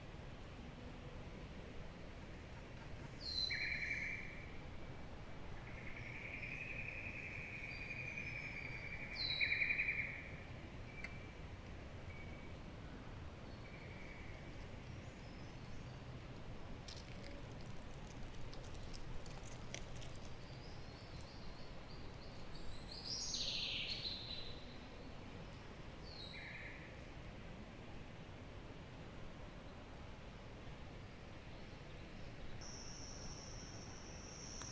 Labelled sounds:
Bower's Shrikethrush (Colluricincla boweri)
- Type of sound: call